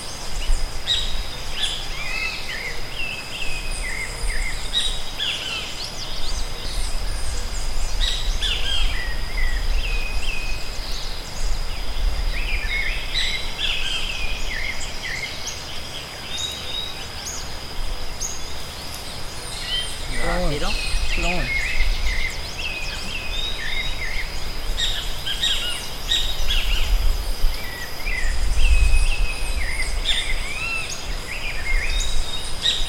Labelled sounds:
Pale-breasted Thrush (Turdus leucomelas)
- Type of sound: song